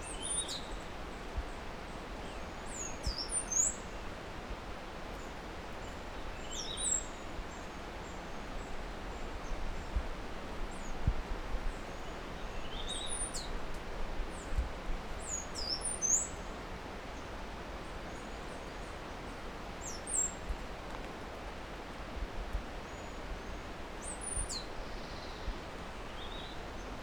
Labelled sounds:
Grey-browed Brushfinch (Arremon assimilis)
- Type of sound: song